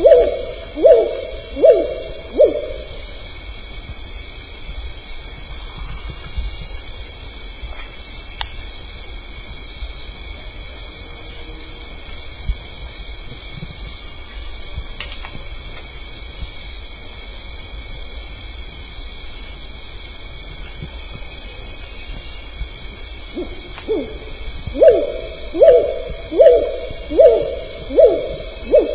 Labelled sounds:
Mottled Owl (Strix virgata)
- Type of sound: song